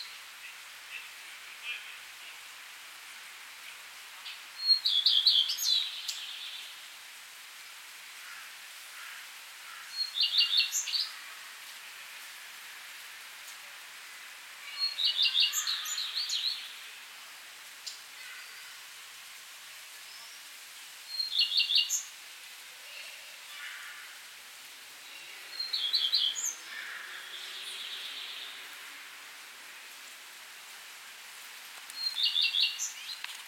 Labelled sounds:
Common Redstart (Phoenicurus phoenicurus)
- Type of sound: song